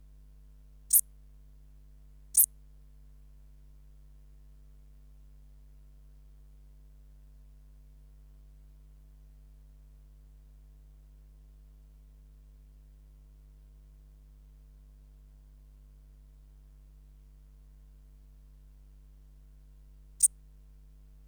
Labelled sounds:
Uvarov's Marbled Bush-cricket (Eupholidoptera uvarovi)
- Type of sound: calling song